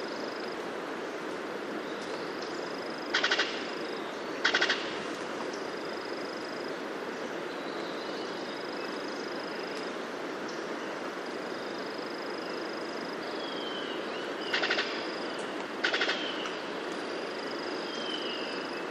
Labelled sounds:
Brown Sicklebill (Epimachus meyeri)
- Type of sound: song